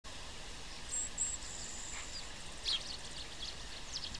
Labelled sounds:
Yellow-crowned Bishop (Euplectes afer)
- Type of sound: call, song
- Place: brazo del este, sevilla, andalucía, Spain
- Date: 2016-09-25